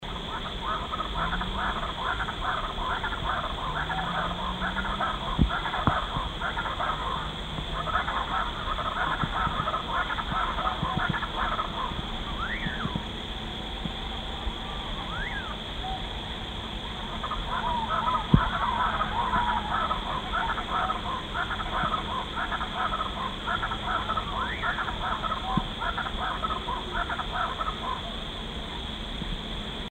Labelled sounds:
Speckled Chachalaca (Ortalis guttata)
- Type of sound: song
- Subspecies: guttata
- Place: Finca La Pradera, Parroquia Remolinos, Municipio Puerto Lopez, Meta, Colombia
- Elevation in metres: 400
- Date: 2000-04-17 18:00